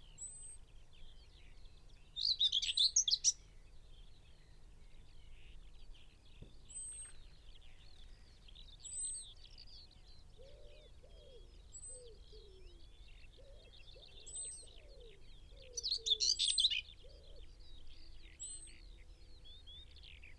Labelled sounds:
Common Whitethroat (Curruca communis)
- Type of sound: song